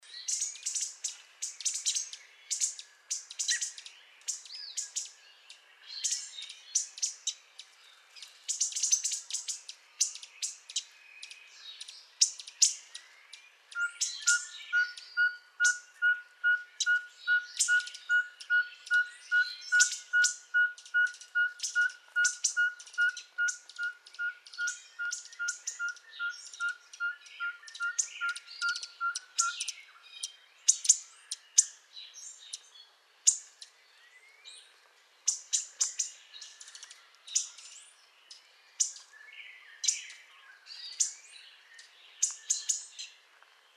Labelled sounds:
Red-headed Tanager (Piranga erythrocephala)
- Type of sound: call
- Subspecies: candida
- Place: Reserva Ecológica Sierra de San Juan--La Noria, Nayarit, Mexico
- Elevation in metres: 1300
- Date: 2019-04-26 09:56
- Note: scold calls while responding to Colima Pygmy-Owl, which was RPB; heavily edited, intervals shortened, etc